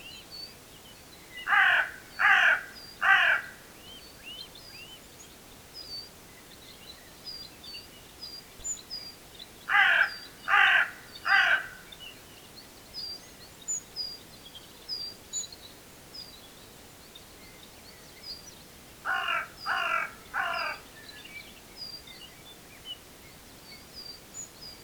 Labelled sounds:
Carrion Crow (Corvus corone)
- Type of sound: call